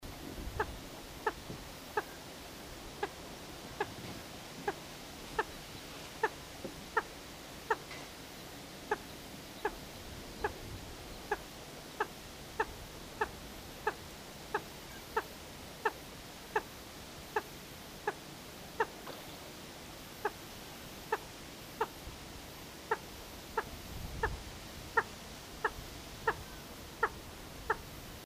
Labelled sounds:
Red-fronted Coot (Fulica rufifrons)
- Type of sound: alarm call
- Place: Las Mellizas Wetland, Los Angeles, Chile
- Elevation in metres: 300
- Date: 2010-02-24 18:30
- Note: Chilean name: Polluelo Tagua frente roja